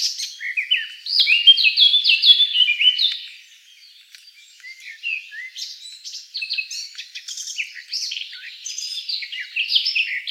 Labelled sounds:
Eurasian Blackcap (Sylvia atricapilla)
- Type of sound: song